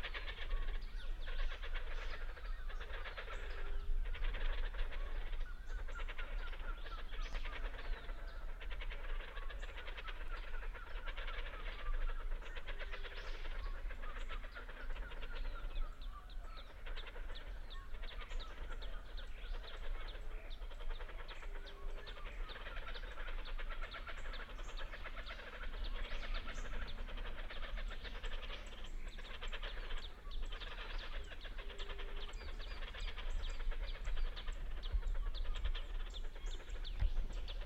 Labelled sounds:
Chaco Chachalaca (Ortalis canicollis)
- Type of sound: call